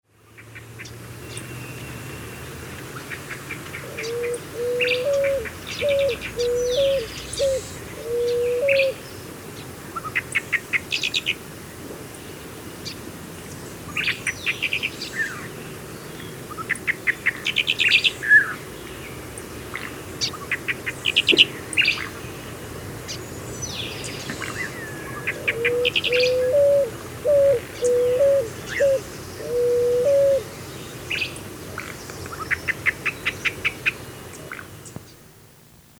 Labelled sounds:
West Peruvian Dove (Zenaida meloda)
- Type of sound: song
- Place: Guayas: 3 km E Pacoa Beach, Ecuador
- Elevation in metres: 10
- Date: 2002-03-10 10:16